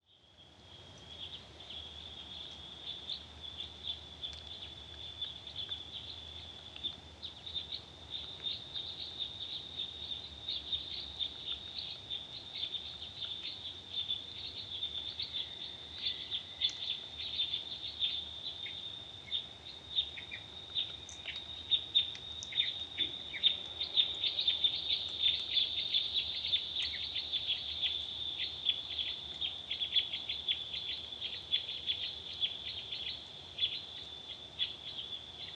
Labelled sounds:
Parrot Crossbill (Loxia pytyopsittacus)
- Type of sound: flight call
- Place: Stor-Bränntjärnmyran, Vindeln Municipality, Västerbottens län, Sweden
- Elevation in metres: 220
- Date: 2023-09-27 07:00
- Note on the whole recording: SNR 47dB (ISO/ITU). Call type N21